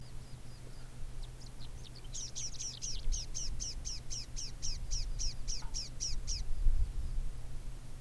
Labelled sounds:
Rufous-eared Warbler (Malcorus pectoralis)
- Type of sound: song
- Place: Kgalagadi Transfrontier Park, Northern Cape, South Africa
- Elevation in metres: 900
- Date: 2014-08-25 16:00